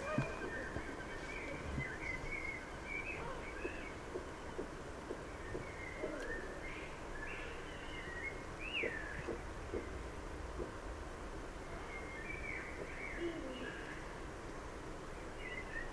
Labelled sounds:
Eurasian Eagle-Owl (Bubo bubo)